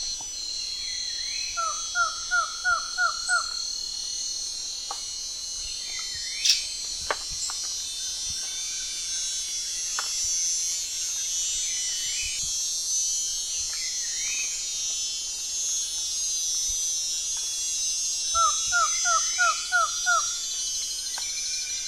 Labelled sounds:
White-shouldered Antshrike (Thamnophilus aethiops)
- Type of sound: song
- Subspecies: polionotus
- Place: Caracaraí, Roraima, Brazil
- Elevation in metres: 100
- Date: 2016-01-22 09:00